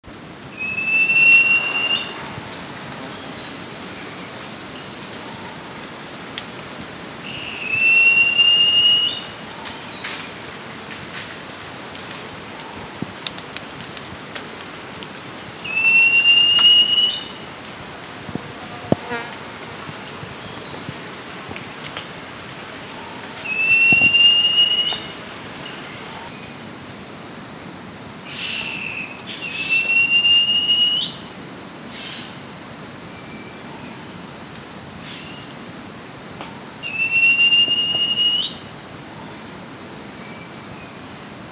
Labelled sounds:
White-masked Antbird (Pithys castaneus)
- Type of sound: song
- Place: Peru Datem del Marañón Province, Loreto, Peru
- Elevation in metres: 180
- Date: 2010-10-04 9:00